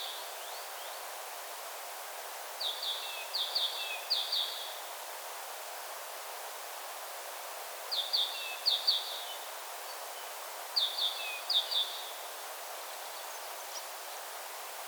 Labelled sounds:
Great Tit (Parus major)
- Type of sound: song